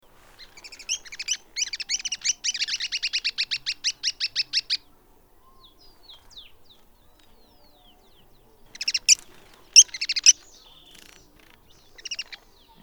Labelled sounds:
Pied-crested Tit-Tyrant (Anairetes reguloides)
- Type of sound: call
- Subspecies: reguloides
- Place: Nazca-Cuzco Highway, 16km west of Lucanas, Ayacucho, Peru
- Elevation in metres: 3670
- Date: 2011-03-30 06:40
- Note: in response to playback; calls from a pair of birds